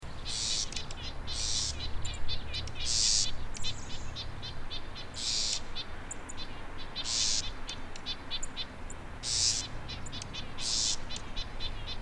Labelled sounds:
Bewick's Wren (Thryomanes bewickii)